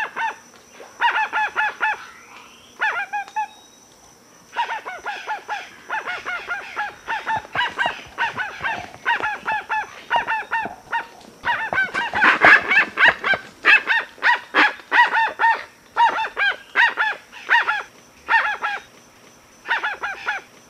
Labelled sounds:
Chestnut-bellied Guan (Penelope ochrogaster)
- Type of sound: alarm call